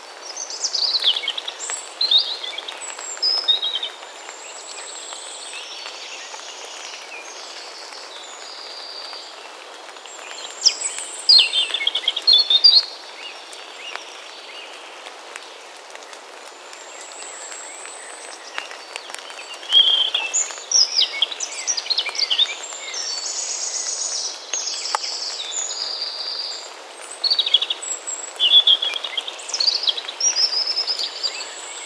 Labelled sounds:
European Robin (Erithacus rubecula)
- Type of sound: song